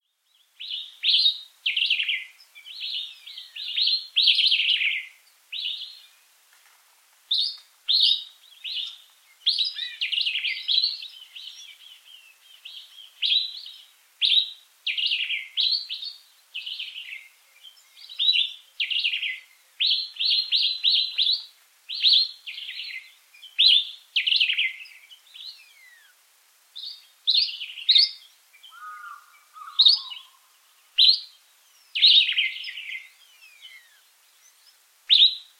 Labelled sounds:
Sombre Greenbul (Andropadus importunus)
- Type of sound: alarm call, call, song
- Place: Ndlambe Local Municipality (near Boesmansriviermond), Western District, Eastern Cape, South Africa
- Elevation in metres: 10
- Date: 2021-07-16 11:26
- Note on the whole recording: At least three birds interacting and chasing each other, with much calling, in a patch of forest near a river